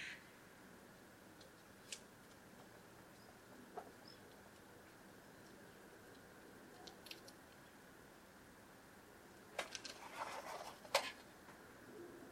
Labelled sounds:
Hooded Crow (Corvus cornix)
- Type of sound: call